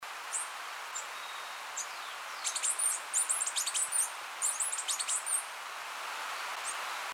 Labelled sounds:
Lacrimose Mountain Tanager (Anisognathus lacrymosus)
- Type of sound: call, song
- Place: Finca La Carbonera (canon del rio Toche), Tolima, Colombia
- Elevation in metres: 2800
- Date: 1998-06-10 12:10